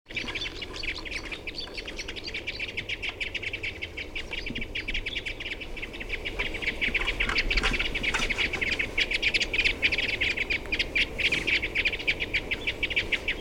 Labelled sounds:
Parrot Crossbill (Loxia pytyopsittacus)
- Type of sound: call, flight call
- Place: Uppsala, Uppsala län, Sweden
- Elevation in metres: 60
- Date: 2017-10-26 09:20